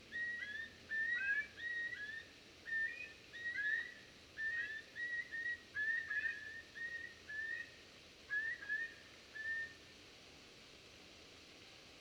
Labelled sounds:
Eurasian Curlew (Numenius arquata)
- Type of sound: flight call, nocturnal flight call
- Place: Ulrum, Het Hogeland, Groningen, Netherlands
- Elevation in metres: 0
- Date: 2022-08-24 01:20
- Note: Recorder: Zoom H6 + Dodotronic Hi-Sound Stereo 4 x AOM-5024 Editing: Audacity (High-pass filter 250Hz/6dB)